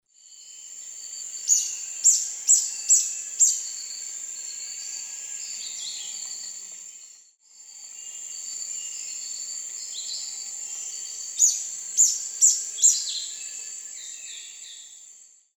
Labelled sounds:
Yellow-margined Flatbill (Tolmomyias flavotectus)
- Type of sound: song
- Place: Esmeraldas: Playa de Oro, village and vicinity, Río Santiago, Ecuador
- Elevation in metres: 70
- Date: 1997-08-11